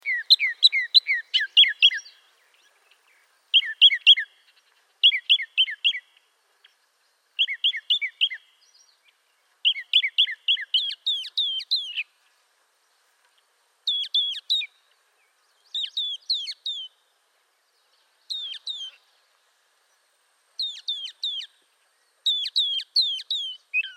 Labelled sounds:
Northern Mockingbird (Mimus polyglottos)
- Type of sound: song
- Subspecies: polyglottos
- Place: Whitewater Draw WA, near McNeal, Cochise Co, Arizona, United States
- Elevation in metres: 1200
- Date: 2020-04-29 17:53